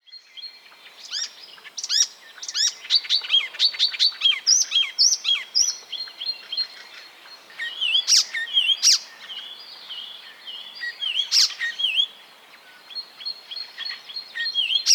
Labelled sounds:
Icterine Warbler (Hippolais icterina)
- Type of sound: call, song
- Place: Östersundom, Helsinki, Uusimaa, Finland
- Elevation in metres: 0
- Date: 2021-06-01 03:40
- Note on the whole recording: Cautious singing, answering to the song of another Icterine Warbler in the background